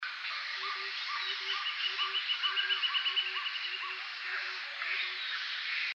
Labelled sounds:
Inambari Woodcreeper (Lepidocolaptes fatimalimae)
- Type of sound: song
- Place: Parque Estadual Chandless, Santa Rosa do Purus, Acre, Brazil
- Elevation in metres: 260
- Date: 2008-08-03 8:04
- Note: DCB 622-7Bh